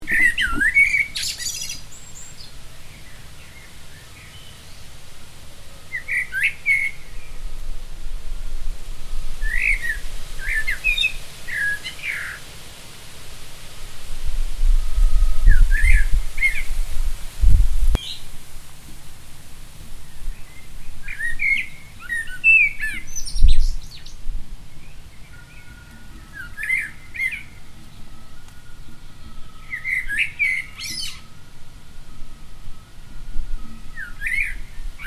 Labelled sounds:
Common Blackbird (Turdus merula)
- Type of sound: song
- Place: Georg-August-Universität Göttingen, northern campus, faculty of forest sciences and ecology, Göttingen, Niedersachsen, Germany
- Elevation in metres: 200
- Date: 2018-05-18 07:00